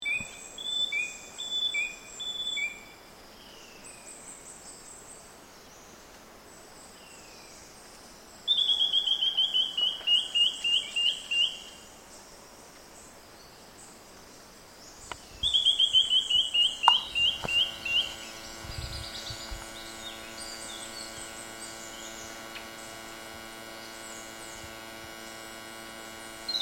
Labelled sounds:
White-eared Tailorbird (Orthotomus cinereiceps)
- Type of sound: song
- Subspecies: obscurior
- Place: Mindanao; Zamboanga, Intake, Philippines
- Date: 2009-12-07
- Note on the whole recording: Previously published on AVoCet as AV8120. Certainty: 100%. ID determined by: not specifically indicated; recordist normally sees birds recorded and indicates if any question. GPS: estimate